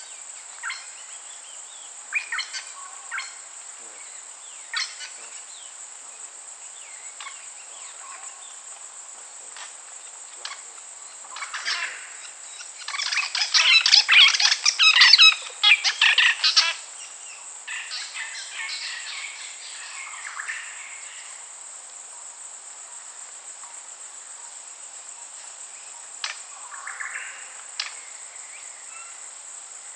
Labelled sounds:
Fork-tailed Drongo (Dicrurus adsimilis)